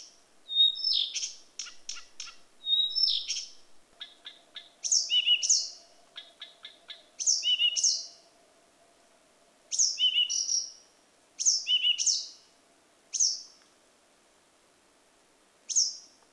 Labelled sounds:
Blyth's Reed Warbler (Acrocephalus dumetorum)